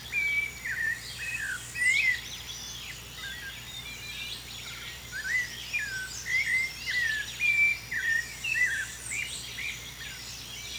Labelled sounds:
Dagua Thrush (Turdus daguae)
- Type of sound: song